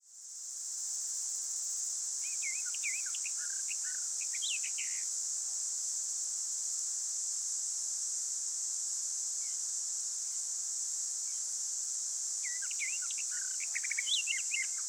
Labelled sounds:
Eastern Orphean Warbler (Curruca crassirostris)
- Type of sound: song
- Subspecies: jerdoni
- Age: adult
- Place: Miron Camp, Dashmandy, Балҷувон, Вилояти Хатлон, Tajikistan
- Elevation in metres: 2400
- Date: 2022-06-14 08:00